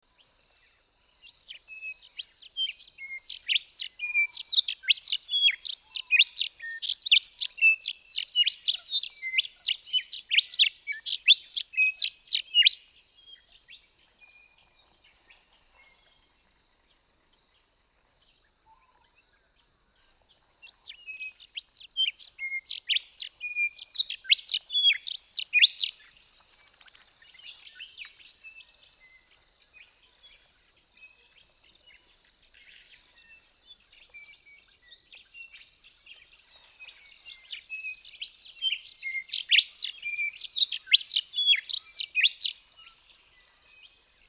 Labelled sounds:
Rufous Songlark (Cincloramphus mathewsi)
- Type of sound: call, song
- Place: Genowlan Rd, Glen Alice, New South Wales, Australia
- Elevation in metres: 320
- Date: 2016-01-10 10:00
- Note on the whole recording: natural vocalization; song and calls, mostly while perched, from a different but nearby bird than in XC312198